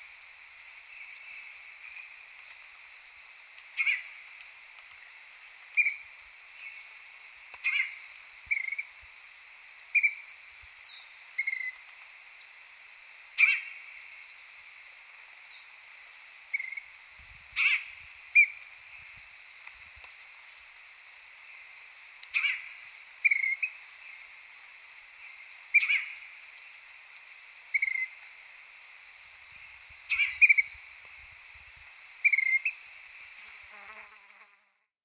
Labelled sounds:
Tumbes Tyrant (Tumbezia salvini)
- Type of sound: call